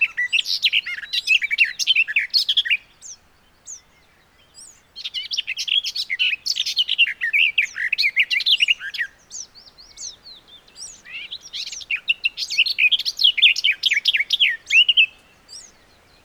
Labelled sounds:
Garden Warbler (Sylvia borin)